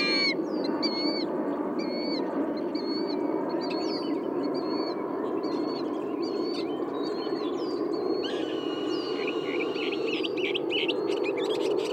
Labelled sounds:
Swainson's Hawk (Buteo swainsoni)
- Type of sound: call